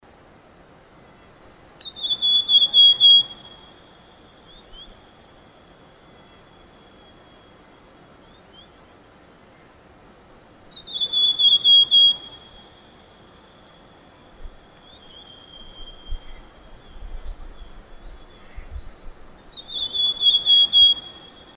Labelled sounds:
Rufous Sibia (Heterophasia capistrata)
- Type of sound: song
- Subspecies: capistrata
- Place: Great Himalayan NP, Himachal Pradesh, India
- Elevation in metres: 2800
- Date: 2012-06-01 9:12